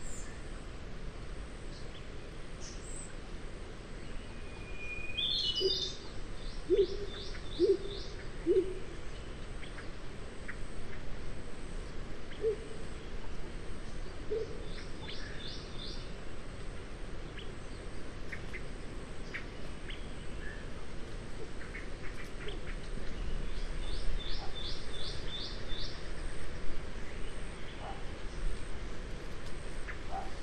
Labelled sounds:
Fiji Bush Warbler (Horornis ruficapilla)
- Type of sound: song